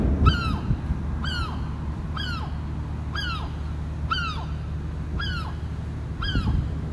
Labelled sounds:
European Herring Gull (Larus argentatus)
- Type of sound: alarm call, flight call
- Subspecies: argenteus
- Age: adult
- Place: Lerwick Shetland Holmsgarth Ferry Terminal (near Lerwick), Shetland Islands, Scotland, United Kingdom
- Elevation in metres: 0
- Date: 2023-06-26 13:00
- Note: Calls from bird with chick nearby at edge of harbour